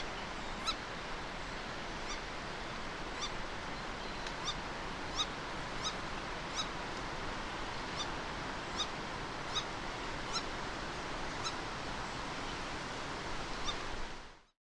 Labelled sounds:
Collared Sparrowhawk (Accipiter cirrocephalus)
- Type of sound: call